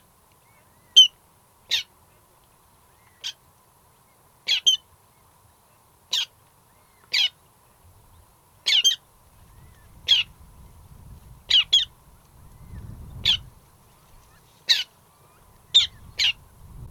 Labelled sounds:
Virginia Rail (Rallus limicola)